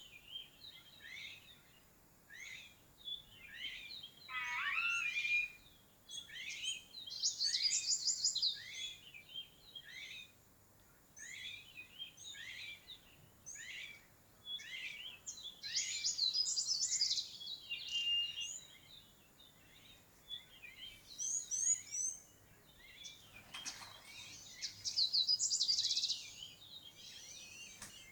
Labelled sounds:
Violet-backed Starling (Cinnyricinclus leucogaster)
- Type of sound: call
- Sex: male
- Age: adult
- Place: Maruleng (near Hoedspruit), Mopani, Limpopo, South Africa
- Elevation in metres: 500
- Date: 2023-01-02 07:30
- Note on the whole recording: Male starling calling as it approaches the nest box with the two chicks inside giving an incessant cheeping call. The nest box placed on the side of a knobhtorn tree about 2m from the ground